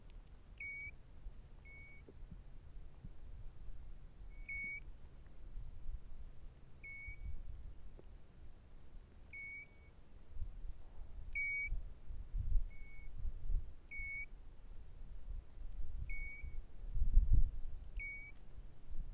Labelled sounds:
European Golden Plover (Pluvialis apricaria)
- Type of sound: alarm call
- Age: adult
- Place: Rùm, Highland Council, Scotland, United Kingdom
- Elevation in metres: 260
- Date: 2021-06-28 15:24